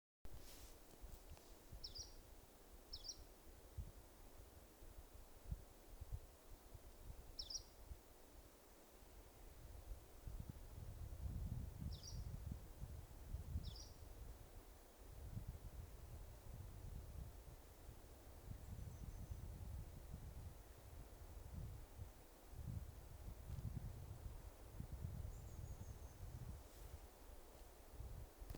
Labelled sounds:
Hume's Leaf Warbler (Phylloscopus humei)
- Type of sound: call
- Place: Jurmo bird observatory, Parainen. Southwest Finland, Finland
- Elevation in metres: 10
- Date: 2019-11-09 17:00
- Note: Call recorded on Huawei honor 8. Bird started calling just before sunset from sleeping area (was heard on the same location on previous days). Bird actively flying through the crowns of pines, whilst calling